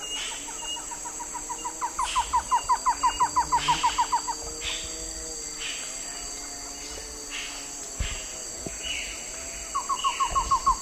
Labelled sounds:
Cocha Antshrike (Thamnophilus praecox)
- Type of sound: song